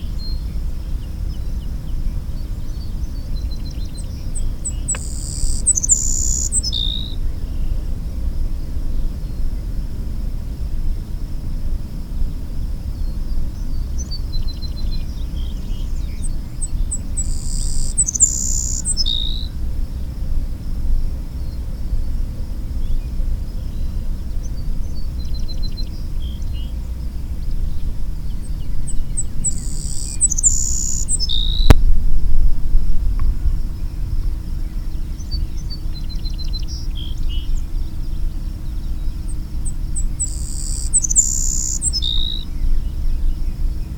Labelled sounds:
Savannah Sparrow (Passerculus sandwichensis)
- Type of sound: song